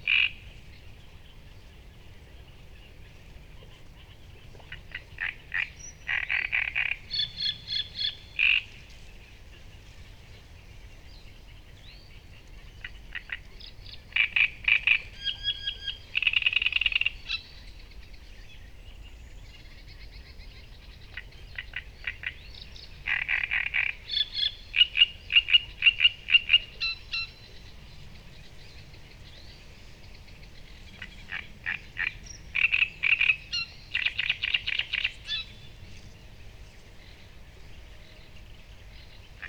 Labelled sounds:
Great Reed Warbler (Acrocephalus arundinaceus)
- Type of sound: song